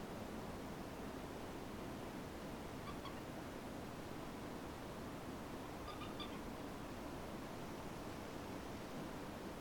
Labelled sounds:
Common Moorhen (Gallinula chloropus)
- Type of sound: nocturnal flight call
- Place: Great Britain (near Norwich), Norfolk, England, United Kingdom
- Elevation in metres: 30
- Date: 2021-11-07 03:30
- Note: 03.30 noctural flight call